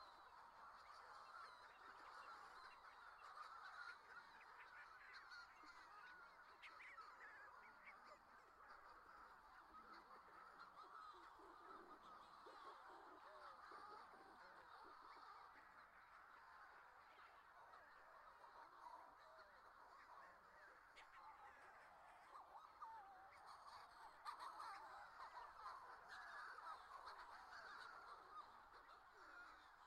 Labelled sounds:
Manx Shearwater (Puffinus puffinus)